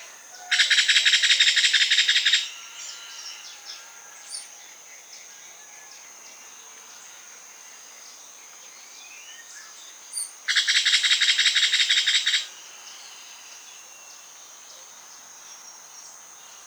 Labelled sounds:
Ringed Kingfisher (Megaceryle torquata)
- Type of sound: call